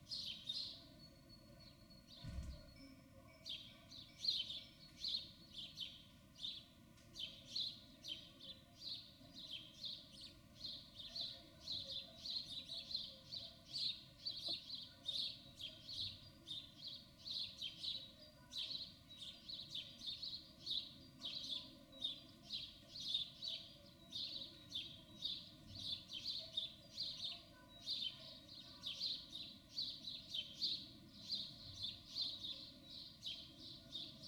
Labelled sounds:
House Sparrow (Passer domesticus)